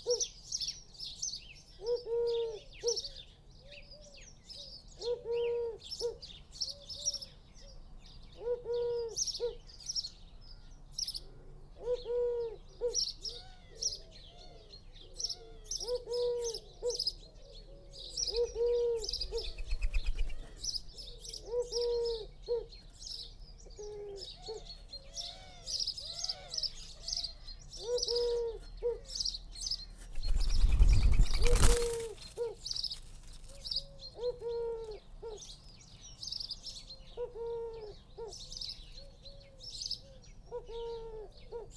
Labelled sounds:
Eurasian Collared Dove (Streptopelia decaocto)